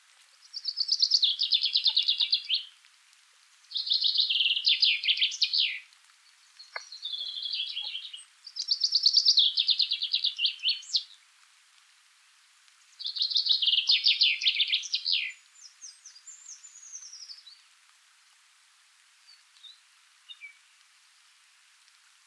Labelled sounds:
Common Chaffinch (Fringilla coelebs)
- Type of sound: duet, song
- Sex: male
- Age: adult
- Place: Gmina Łabowa (near Łosie), nowosądecki, Małopolskie, Poland
- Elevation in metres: 750
- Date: 2021-03-28 08:30